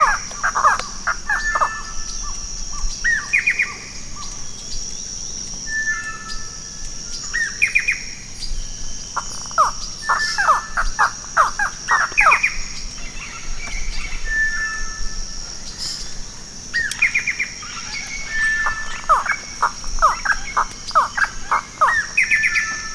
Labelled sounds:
Manu Antbird (Cercomacra manu)
- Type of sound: duet, song
- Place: Pousada Salto Thaimaçu, Jacareacanga, State of Pará, Brazil
- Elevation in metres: 180
- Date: 2018-09-27 07:05